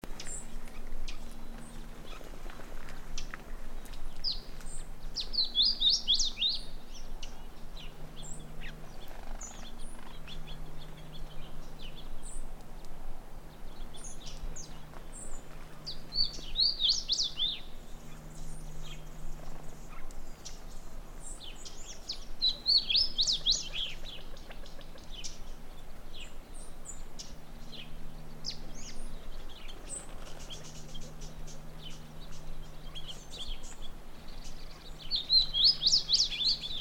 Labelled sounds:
Sooty Fox Sparrow (Passerella unalaschcensis)
- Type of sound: song
- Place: Tower Point, Metchosin, Vancouver Island, BC, Canada
- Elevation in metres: 5
- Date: 2012-11-12 09:37